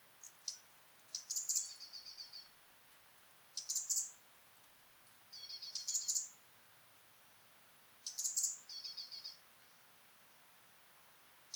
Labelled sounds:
Scarlet-backed Flowerpecker (Dicaeum cruentatum)
- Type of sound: call